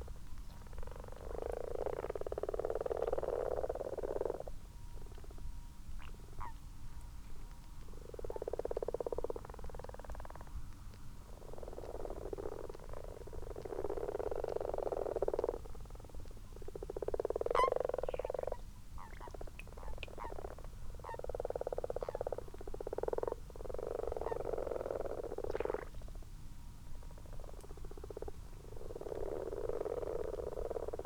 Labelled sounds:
Common Frog (Rana temporaria)
- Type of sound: advertisement call